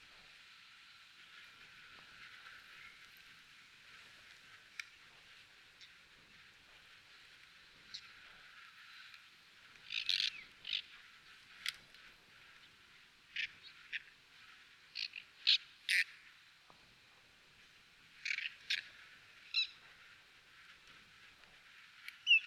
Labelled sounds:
White-winged Tern (Chlidonias leucopterus)
- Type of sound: call